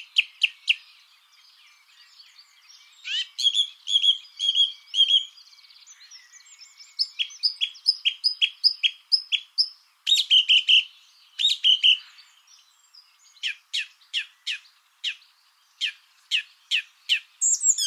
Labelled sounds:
Song Thrush (Turdus philomelos)
- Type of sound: song